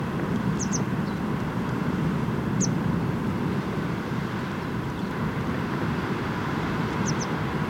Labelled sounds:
Grey Wagtail (Motacilla cinerea)
- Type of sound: flight call
- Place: Gjerrild Nordstrand, Norddjurs Municipality, Central Denmark Region, Denmark
- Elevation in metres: 0
- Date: 2017-05-13 09:00